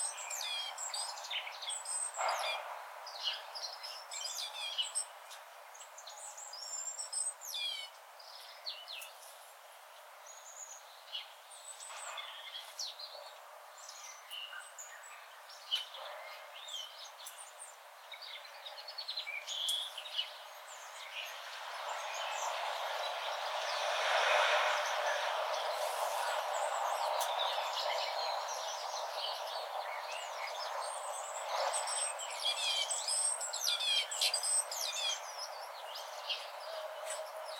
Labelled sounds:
Great Tit (Parus major)
- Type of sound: song